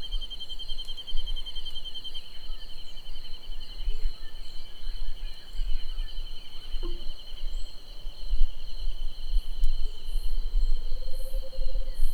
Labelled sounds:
Stiles's Tapaculo (Scytalopus stilesi)
- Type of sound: song